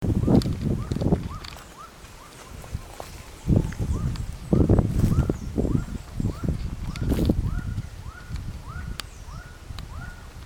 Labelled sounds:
Laughing Falcon (Herpetotheres cachinnans)
- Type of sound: call, duet, song
- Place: Colosó, Sucre, Colombia
- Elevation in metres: 140
- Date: 2017-02-21 17:00
- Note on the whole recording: Forest/farmland ecotone. Recording filtered for clarity. Substantial wind interference